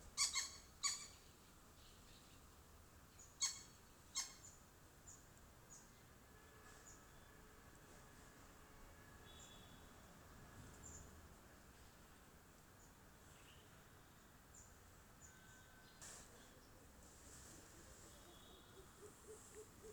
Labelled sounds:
Green Wood Hoopoe (Phoeniculus purpureus)